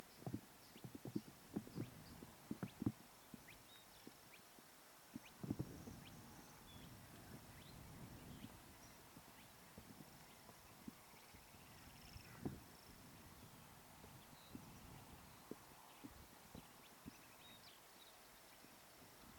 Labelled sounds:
Spotted Crake (Porzana porzana)
- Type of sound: song
- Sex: male
- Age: adult
- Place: Arrondissement d'Abbeville (near Noyelles-sur-Mer), Somme, Hauts-de-France, France
- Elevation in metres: 10
- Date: 2021-06-04 22:21